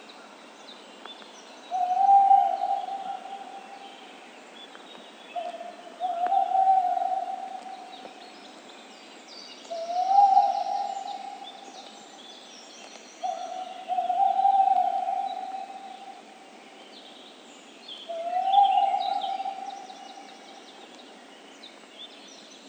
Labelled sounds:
Tawny Owl (Strix aluco)
- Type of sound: song